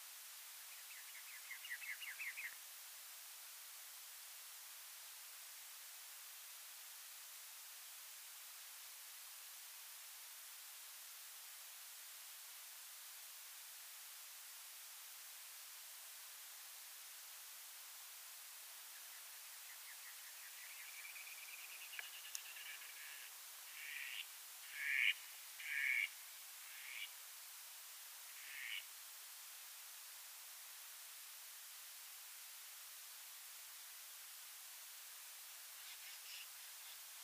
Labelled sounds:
Grey Thrasher (Toxostoma cinereum)
- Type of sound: song